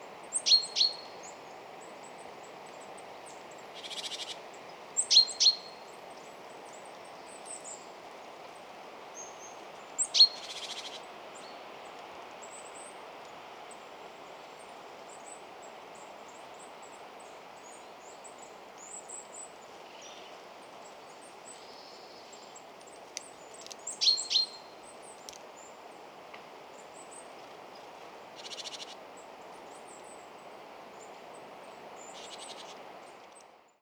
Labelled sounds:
Great Tit (Parus major)
- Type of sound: call